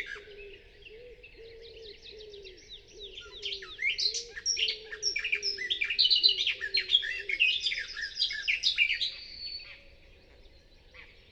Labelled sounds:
Garden Warbler (Sylvia borin)
- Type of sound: song